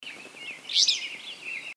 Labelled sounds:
Willow Flycatcher (Empidonax traillii)
- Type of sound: call
- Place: Illinois Beach State Park South, Lake County, Illinois, United States
- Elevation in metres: 180
- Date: 2016-05-30 08:32